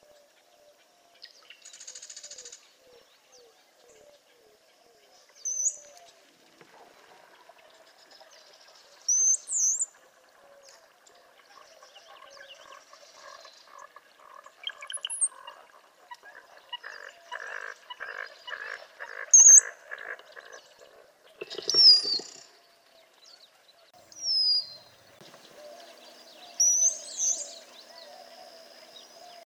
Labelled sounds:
Brown-headed Cowbird (Molothrus ater)